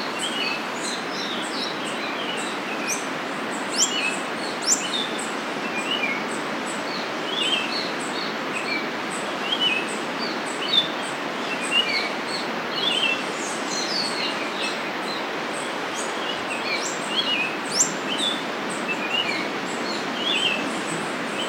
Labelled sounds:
Buff-throated Saltator (Saltator maximus)
- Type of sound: song